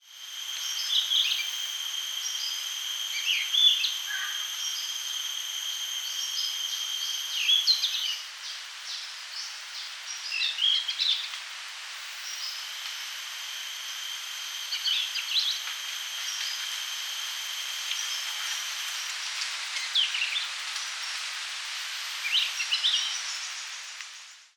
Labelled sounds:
Yellow-rumped Flycatcher (Ficedula zanthopygia)
- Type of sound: subsong
- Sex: male
- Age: adult
- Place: Ketam Mangroves, Pulau Ubin, Singapore
- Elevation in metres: 10
- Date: 2021-02-06 10:30